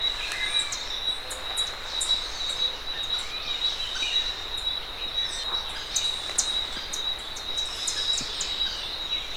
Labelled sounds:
Speckled Tanager (Ixothraupis guttata)
- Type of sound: call
- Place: Turgua area, Aragua, Venezuela
- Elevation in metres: 800
- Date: 1997-07-19 09:00
- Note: ID certainty 100%. (Archiv. tape 61 side B track 6 seq. A)